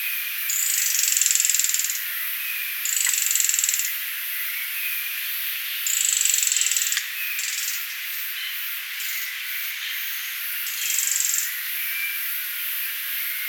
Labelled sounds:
Swynnerton's Robin (Swynnertonia swynnertoni)
- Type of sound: alarm call, call
- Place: Vikongwa camp and general area, Ndundulu, Udzungwa Mts, Tanzania
- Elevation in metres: 1385
- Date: 2018-11-03 15:33